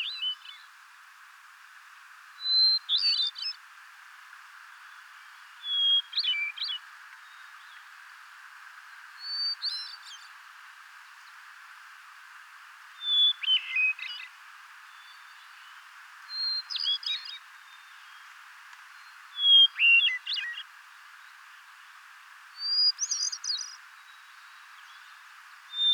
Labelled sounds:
Hermit Thrush (Catharus guttatus)
- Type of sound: song